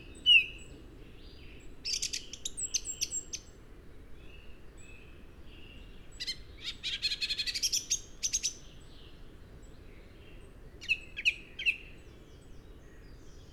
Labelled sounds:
Song Thrush (Turdus philomelos)
- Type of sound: song